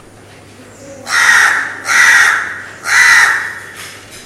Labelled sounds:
House Crow (Corvus splendens)
- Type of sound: call
- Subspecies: protegatus
- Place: Hibiscus Garden, Tissamaharama, Hambantota, Southern Province, Sri Lanka
- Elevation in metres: 20
- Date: 2016-12-07 07:00